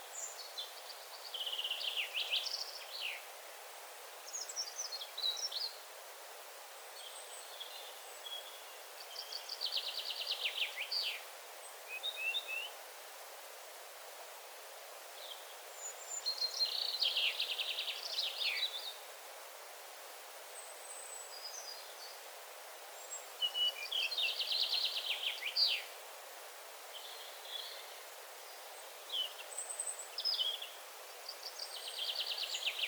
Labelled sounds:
European Robin (Erithacus rubecula)
- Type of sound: song